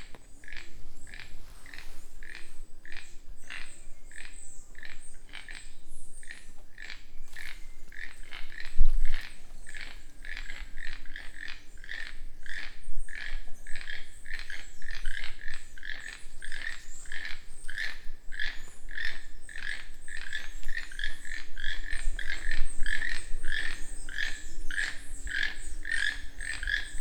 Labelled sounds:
Keel-billed Toucan (Ramphastos sulfuratus)
- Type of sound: song